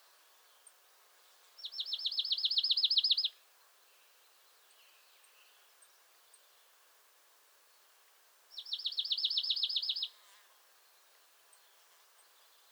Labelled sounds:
Dark-eyed Junco (Junco hyemalis)
- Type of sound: song